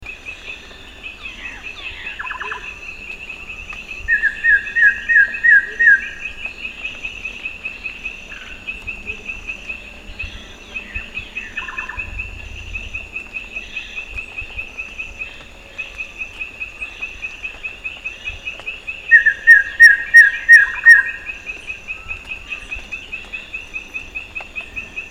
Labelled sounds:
Goeldi's Antbird (Percnostola goeldii)
- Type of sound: song
- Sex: male
- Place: Rio Branco, Acre, Brazil
- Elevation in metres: 170
- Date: 2013-10-10 09:00